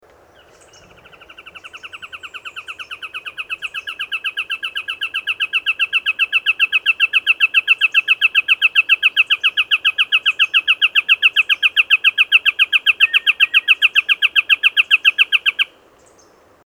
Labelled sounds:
Narino Tapaculo (Scytalopus vicinior)
- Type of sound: song
- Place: Tandayapa Bird Lodge, Pichincha, Ecuador
- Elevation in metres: 1750
- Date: 2010-07-08 07:30